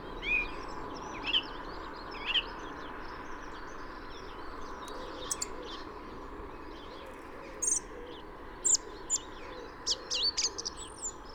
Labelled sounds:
Song Thrush (Turdus philomelos)
- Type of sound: song
- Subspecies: clarkei
- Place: Ryedale District (near Helperthorpe), North Yorkshire, England, United Kingdom
- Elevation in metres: 80
- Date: 2023-02-05 06:29